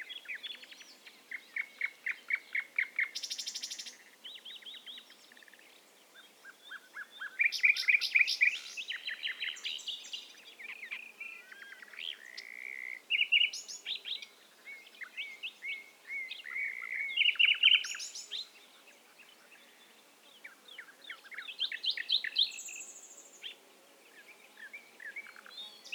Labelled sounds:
Common Nightingale (Luscinia megarhynchos)
- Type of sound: song